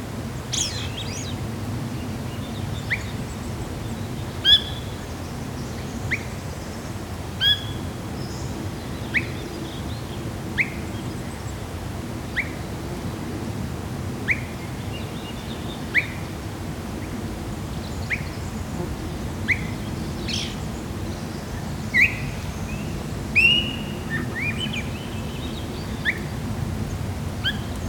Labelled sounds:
Swainson's Thrush (Catharus ustulatus)